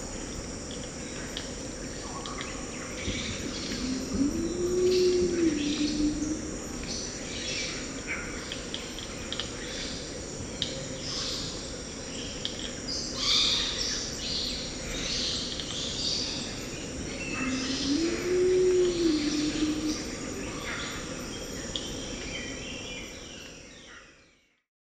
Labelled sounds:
Purple-tailed Imperial Pigeon (Ducula rufigaster)
- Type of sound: song